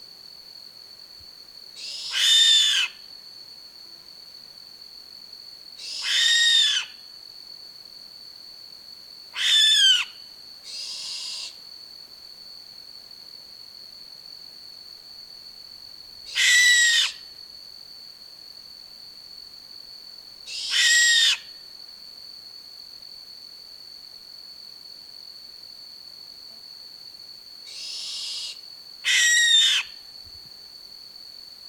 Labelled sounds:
Eastern Barn Owl (Tyto javanica)